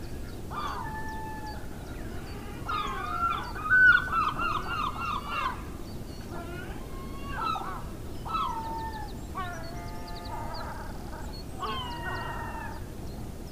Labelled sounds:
European Herring Gull (Larus argentatus)
- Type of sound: call
- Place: 's-Gravenzande, Westland, Zuid-Holland, Netherlands
- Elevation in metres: 0
- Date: 2021-06-13 05:24